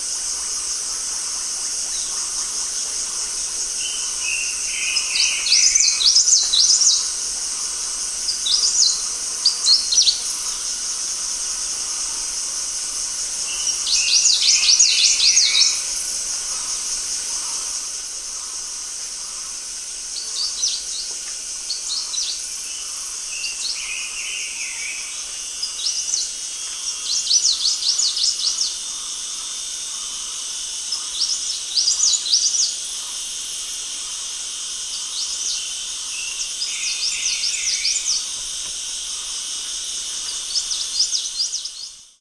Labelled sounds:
Claudia's Leaf Warbler (Phylloscopus claudiae)
- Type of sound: song